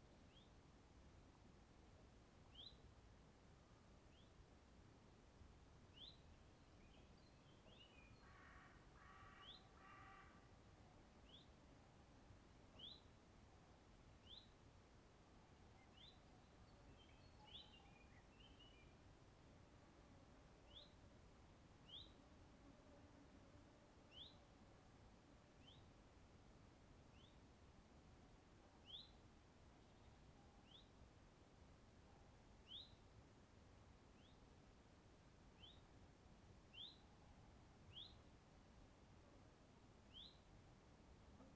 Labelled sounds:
Common Chiffchaff (Phylloscopus collybita)